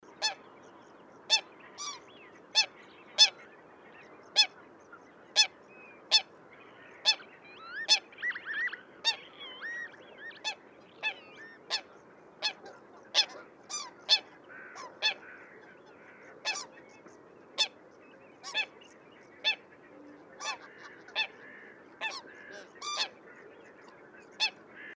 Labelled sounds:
Greylag Goose (Anser anser)
- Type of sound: call
- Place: Uitkerkse polders, Blankenberge, West-Vlaanderen, Belgium
- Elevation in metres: 0
- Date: 2012-03-08